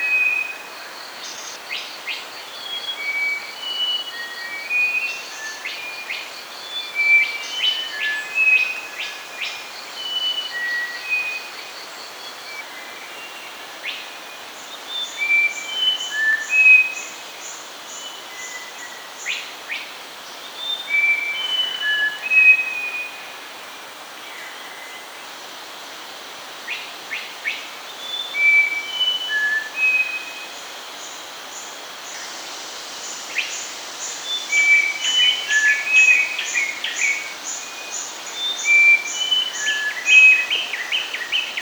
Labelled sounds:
Melodious Babbler (Malacopteron palawanense)